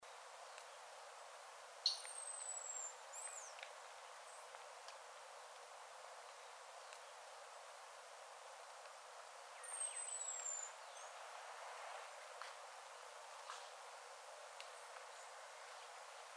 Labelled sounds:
Buff-breasted Mountain Tanager (Dubusia taeniata)
- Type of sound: song
- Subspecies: stictocephala
- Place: Carpish Tunnel, near Huanuco, Peru
- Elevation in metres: 2700
- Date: 2010-05-26 07:10